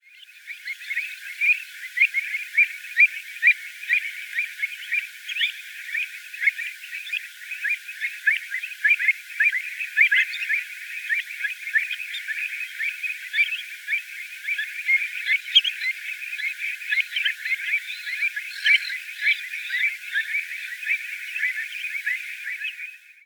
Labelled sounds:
Pied Avocet (Recurvirostra avosetta)
- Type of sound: call
- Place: Speicherkoog-Süd 2, Barlt, Dithmarschen, Schleswig-Holstein, Germany
- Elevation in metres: 0
- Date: 2013-07-03 21:01
- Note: At the shore of the wadden sea. Sond was trapped. Highpassed due to strong wind noise. Unknown background bird at 0:18 - 0:21